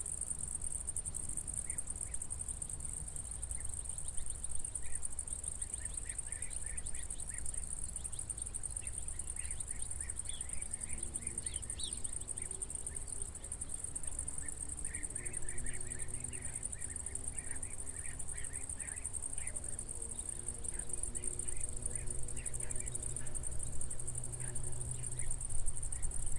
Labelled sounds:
European Bee-eater (Merops apiaster)
- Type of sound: call